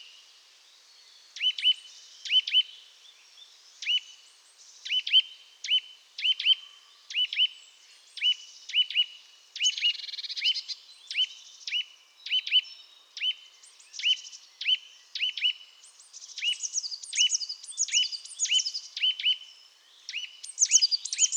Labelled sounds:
Eurasian Nuthatch (Sitta europaea)